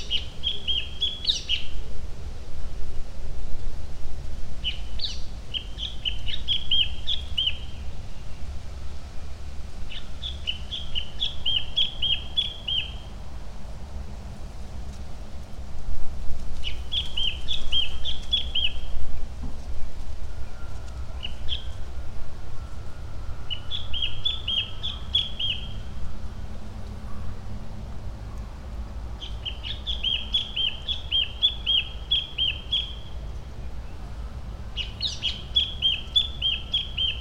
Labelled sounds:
Black Bulbul (Hypsipetes leucocephalus)
- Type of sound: song